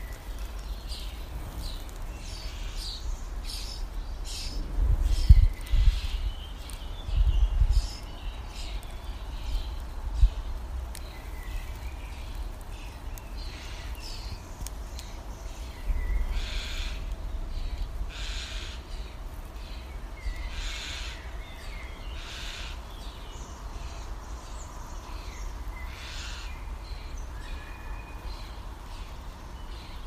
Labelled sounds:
Common Starling (Sturnus vulgaris)
- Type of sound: begging call, call
- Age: nestling
- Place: Mittelsachsen (near Brand-Erbisdorf), Chemnitz, Sachsen, Germany
- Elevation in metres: 500
- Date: 2020-05-06 11:30
- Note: The nest was located in a small wodded area near Brand-Erbisdorf, Saxony in an oak tree at a height of about five metres. From time to time an adult bird appeared to feed the nestlings